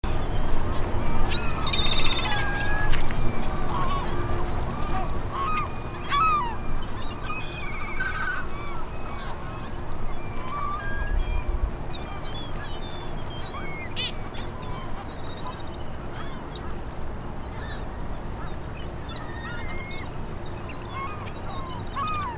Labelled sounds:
Glaucous-winged Gull (Larus glaucescens)
- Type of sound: call
- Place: Sewage Lagoons, Duncan, Vancouver Island, BC, Canada
- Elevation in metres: 30
- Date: 2013-02-21 12:03
- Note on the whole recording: Mew Gull sounds in this recording as well. Recorded on a Marantz PMD661 recorder using a Sennheiser ME66 microphone